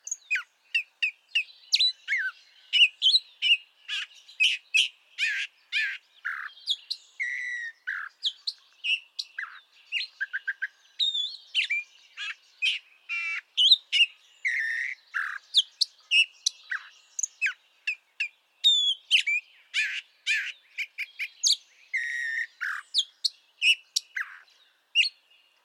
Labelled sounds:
Ocellated Thrasher (Toxostoma ocellatum)
- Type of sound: song